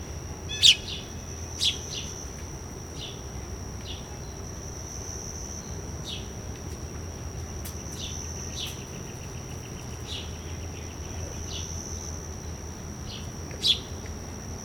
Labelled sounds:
House Sparrow (Passer domesticus)